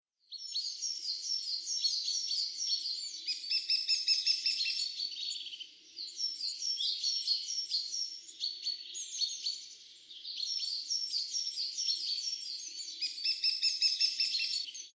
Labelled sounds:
Lesser Spotted Woodpecker (Dryobates minor)